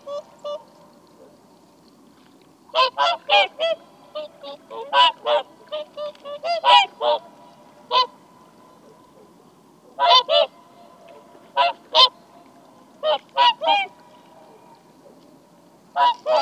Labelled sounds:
Whooper Swan (Cygnus cygnus)
- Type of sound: alarm call